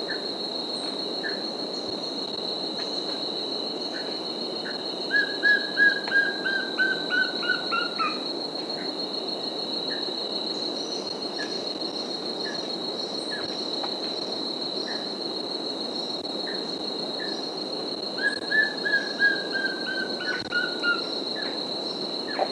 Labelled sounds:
White-streaked Antvireo (Dysithamnus leucostictus)